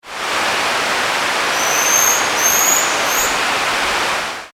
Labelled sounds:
Eye-ringed Flatbill (Rhynchocyclus brevirostris)
- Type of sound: call
- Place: Cusuco National Park, Honduras
- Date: 2014-06-11 08:30
- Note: ID not 100% but follows other recordings of Eye-ringed Flatbill on X-C